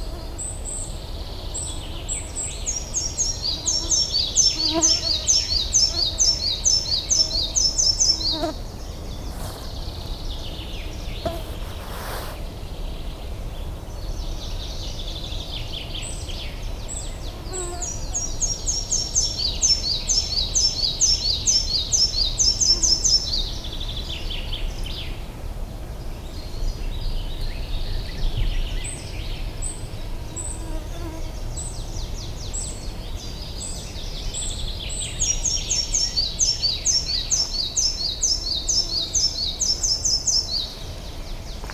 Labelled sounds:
Red-breasted Flycatcher (Ficedula parva)
- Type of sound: song